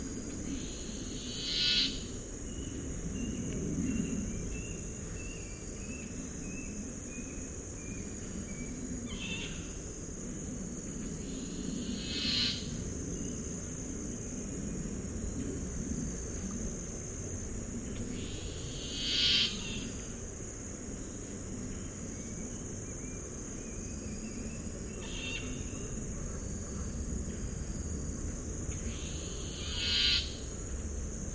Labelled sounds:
Shining Flycatcher (Myiagra alecto)
- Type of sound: song
- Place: Makbon, Sorong, Papua Barat, Indonesia
- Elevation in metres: 20
- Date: 2017-09-09 08:00